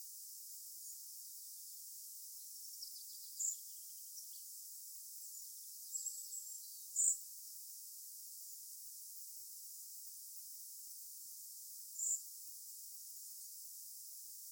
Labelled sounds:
Common Blackbird (Turdus merula)
- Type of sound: call